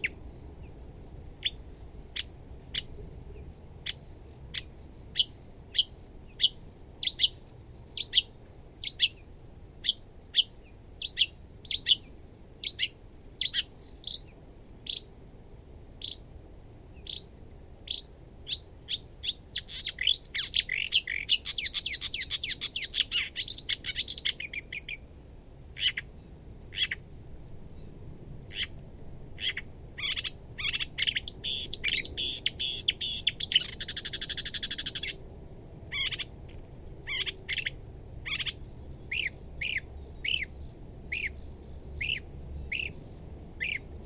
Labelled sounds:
Marsh Warbler (Acrocephalus palustris)
- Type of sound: song